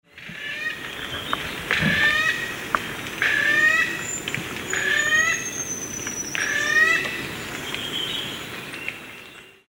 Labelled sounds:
Black-billed Mountain Toucan (Andigena nigrirostris)
- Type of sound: call
- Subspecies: spilorhynchus
- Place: Napo: pass of Cord. de los Guacamayos, Ecuador
- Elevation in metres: 2300
- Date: 1995-03-13 07:20